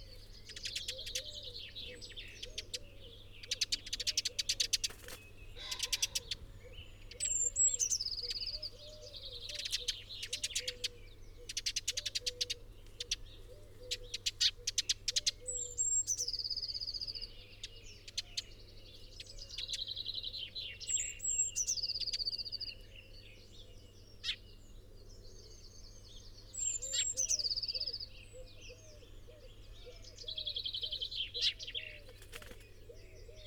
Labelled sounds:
Eurasian Tree Sparrow (Passer montanus)
- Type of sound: call